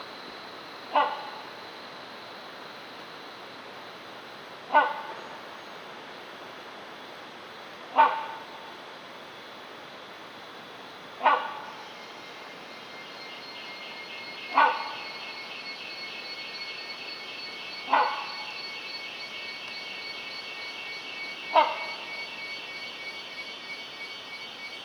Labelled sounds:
Rhinoceros Hornbill (Buceros rhinoceros)
- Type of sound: song